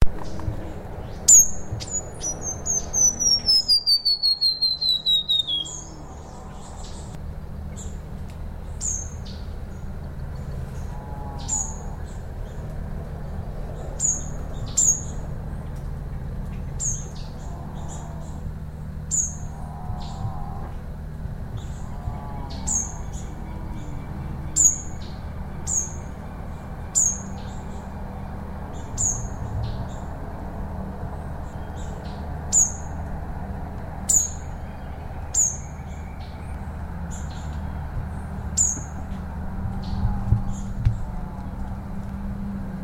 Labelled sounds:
White-rimmed Warbler (Myiothlypis leucoblephara)
- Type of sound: call, song
- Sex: female, male
- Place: Nova Veneza, Santa Catarina, Brazil
- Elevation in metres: 66
- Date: 2014-06-10 16:00
- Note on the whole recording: Dois indivíduos forrageando próximo ao solo, chamados de contato, floresta secundária degradada por extração de madeira e presença de bovinos no seu interior / Two individuals foraging near the ground, contact calls, secondary Atlantic Forest with presence of cattle